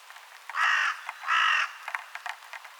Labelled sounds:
Carrion Crow (Corvus corone)
- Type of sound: call
- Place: Baikal Ringing Station, Tankhoy, Irkutsk, Russian Federation
- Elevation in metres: 440
- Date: 2018-05-24 05:46